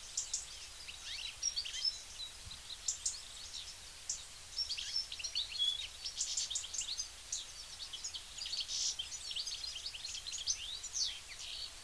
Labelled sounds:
European Goldfinch (Carduelis carduelis)
- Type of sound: song